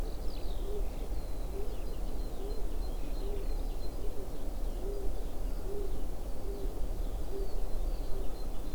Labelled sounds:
Stock Dove (Columba oenas)
- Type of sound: dawn song
- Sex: male
- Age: adult
- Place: Kristinelund, Mörbylånga Municipality, Kalmar län, Sweden
- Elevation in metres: 20
- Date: 2022-05-15 04:32